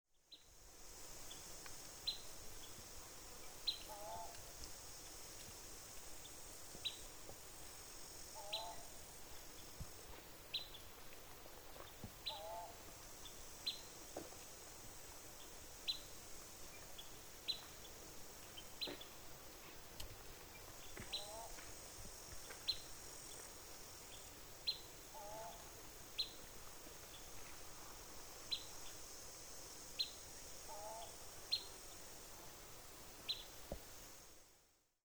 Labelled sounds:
Alder Flycatcher (Empidonax alnorum)
- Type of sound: call
- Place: Bosque seco en Ruta 853, Francisco Morazán, HN, Honduras
- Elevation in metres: 1000
- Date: 2015-05-09 15:00